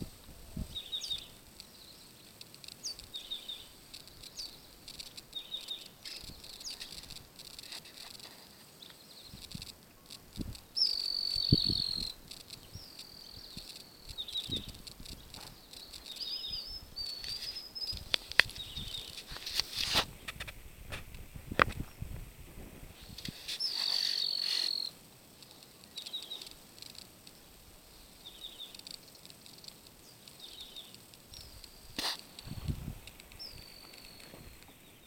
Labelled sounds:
Many-colored Chaco Finch (Saltatricula multicolor)
- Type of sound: song